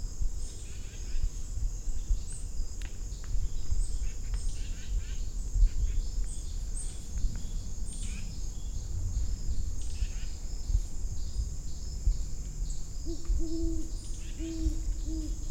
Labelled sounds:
Great Horned Owl (Bubo virginianus)
- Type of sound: call